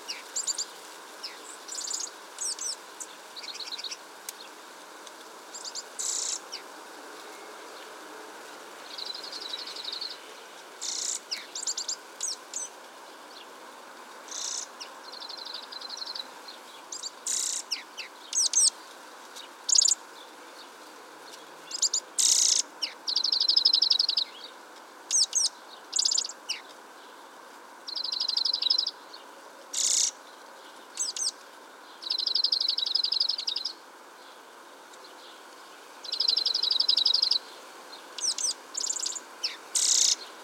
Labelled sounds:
Dark-eyed Junco (Junco hyemalis)
- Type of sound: song